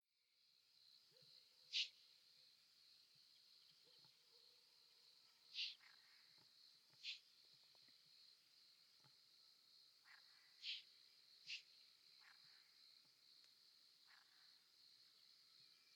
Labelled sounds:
Eurasian Eagle-Owl (Bubo bubo)
- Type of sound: begging call
- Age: juvenile
- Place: Baix Camp (near Riudecols), Tarragona, Catalunya, Spain
- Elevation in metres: 320
- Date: 2020-05-18 22:00